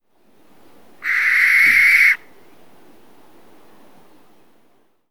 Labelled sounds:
Western Barn Owl (Tyto alba)
- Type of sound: call
- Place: Houten, Houten, Utrecht, Netherlands
- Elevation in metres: 0
- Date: 2019-09-20 04:51
- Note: During Nocmig recording, most likely on top of my roof